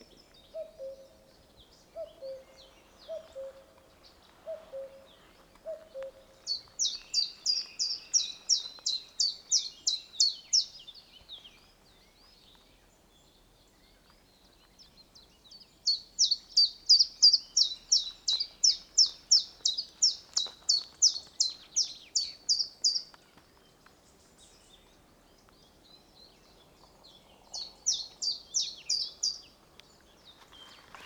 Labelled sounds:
Common Chiffchaff (Phylloscopus collybita)
- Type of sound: song